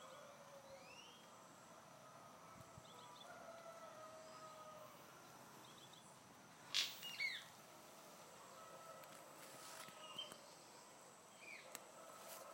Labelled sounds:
Golden-collared Manakin (Manacus vitellinus)
- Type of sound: call
- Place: Anton Valley, Antón, Cocle, Panama
- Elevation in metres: 600
- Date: 2018-06-08 10:00